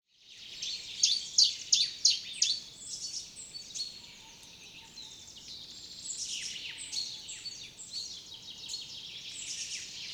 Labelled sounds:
Common Chiffchaff (Phylloscopus collybita)
- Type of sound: song
- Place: Darkesh, Maneh Va Samalqan, North Khorasan Province, Iran
- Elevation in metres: 1600
- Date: 2022-04-30 05:50